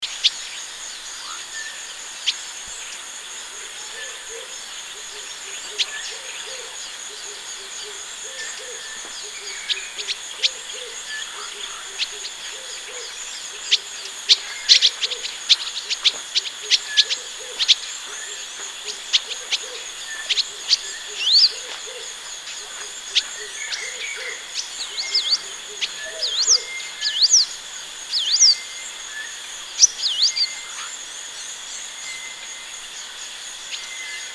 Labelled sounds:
Wire-tailed Swallow (Hirundo smithii)
- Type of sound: call, flight call, song
- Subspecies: smithii
- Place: Mvuu, Liwonde, Malawi
- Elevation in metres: 480
- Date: 2015-12-06 17:45